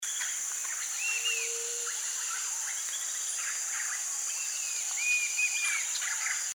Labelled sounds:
Yellow-crowned Tyrannulet (Tyrannulus elatus)
- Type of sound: song
- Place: Isla Islandia, Loreto, Peru
- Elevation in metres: 80
- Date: 2013-07-31 09:00
- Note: Natural song from unseen bird(s) by edge of village on old river island